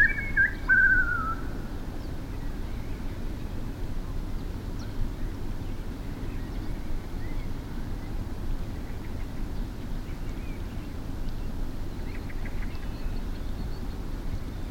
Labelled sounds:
Eurasian Curlew (Numenius arquata)